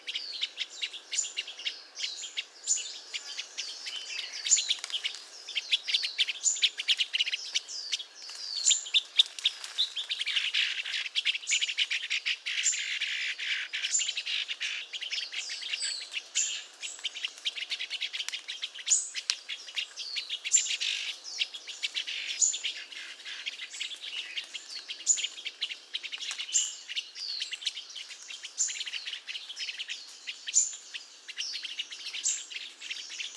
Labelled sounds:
Blue-winged Minla (Actinodura cyanouroptera)
- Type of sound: call
- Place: Pak Sha O, Sai Kung District, New Territories, Hong Kong, China
- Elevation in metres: 70
- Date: 2019-12-01 08:00
- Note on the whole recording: Flock of 6-7 birds foraging in evergreen broadleaf secondary woodland. Normalised, 8dB NR, 12dB LP 5kHz. Although likely A. c. wingatei, birds in HK are derived from ex-captive individuals and thus the ssp is uncertain